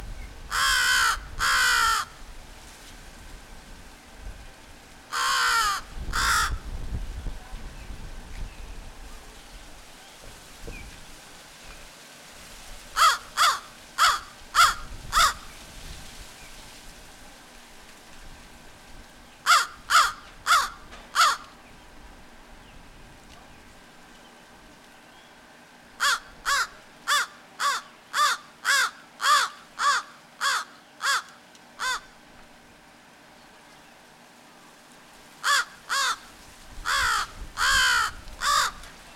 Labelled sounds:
American Crow (Corvus brachyrhynchos)
- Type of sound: call
- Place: Flamingo Marina, Everglades National Park, United States
- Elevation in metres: 0
- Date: 2023-03-31 12:00
- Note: Recording with my ZOOM H5 Handy Recorder. High Pass Filter applied with Audacity. Sitting on top of a fuel tank calling